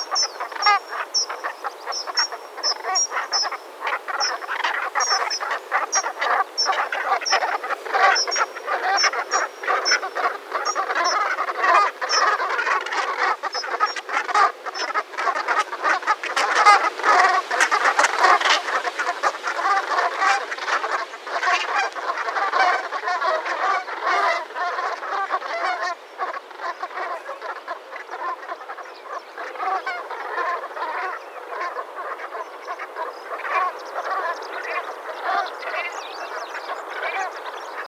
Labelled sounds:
Brant Goose (Branta bernicla)
- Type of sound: call